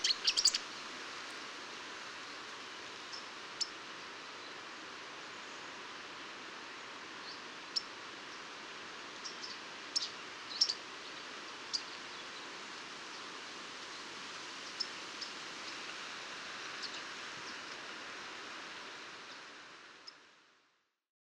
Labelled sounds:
Southern Hyliota (Hyliota australis)